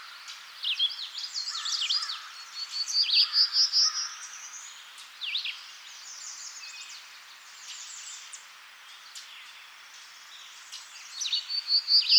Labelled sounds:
Prairie Warbler (Setophaga discolor)